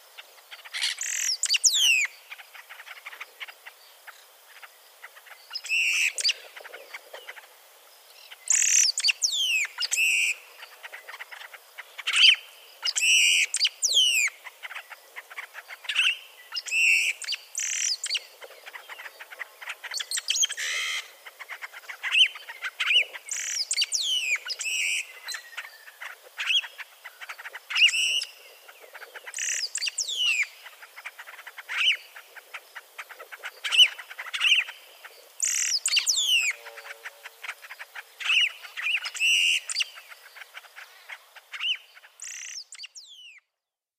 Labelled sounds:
Yellow-rumped Marshbird (Pseudoleistes guirahuro)
- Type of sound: song
- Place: Serra do Cipo, Minas Gerais, Brazil
- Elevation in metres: 950
- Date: 2016-09-29 08:30